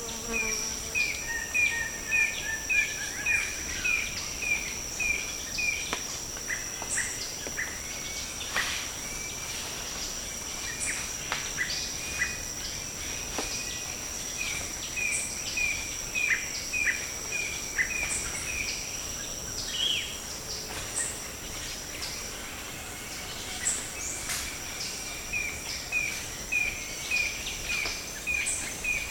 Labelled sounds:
Yellow-throated Antwren (Myrmotherula ambigua)